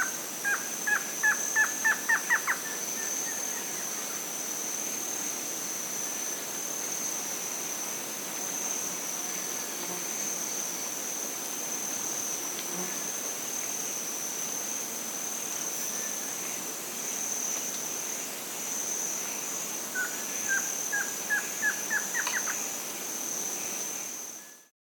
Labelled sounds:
Northern Slaty Antshrike (Thamnophilus punctatus)
- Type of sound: song